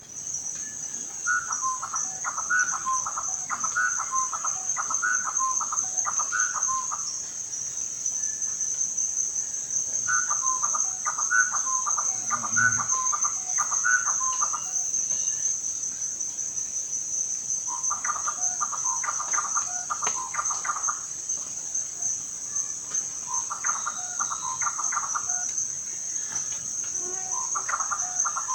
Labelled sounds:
Song Wren (Cyphorhinus phaeocephalus)
- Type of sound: song
- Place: Pipeline Road, Soberania National Park, Panama
- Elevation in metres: 70
- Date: 2020-08-04 08:28